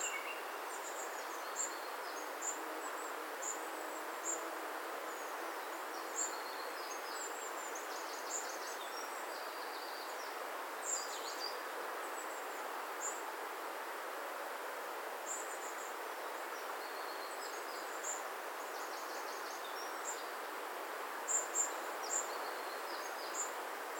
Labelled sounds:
Eurasian Wren (Troglodytes troglodytes)
- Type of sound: begging call